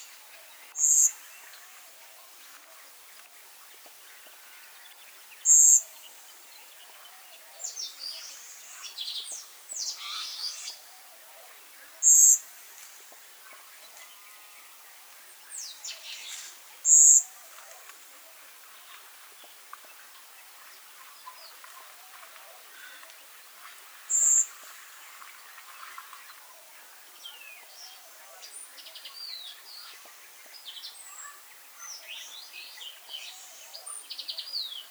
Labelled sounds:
White-eyed Slaty Flycatcher (Melaenornis fischeri)